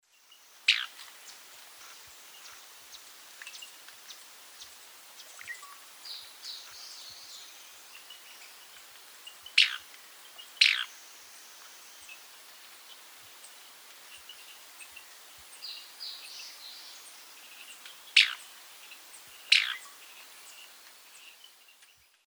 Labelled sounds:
Rufous-crowned Tody-Flycatcher (Poecilotriccus ruficeps)
- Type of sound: call, song, , calls or song
- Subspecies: ruficeps
- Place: Napo: 'Cabañas San Isidro', 1-2 km SW Cosanga, Ecuador
- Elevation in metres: 2050